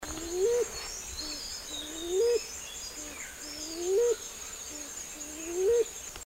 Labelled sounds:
Malagasy Turtle Dove (Nesoenas picturatus)
- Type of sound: song
- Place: Ankarafantsika National Park, Mahajanga Province, Madagascar
- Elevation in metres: 110
- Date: 2013-12-03 11:00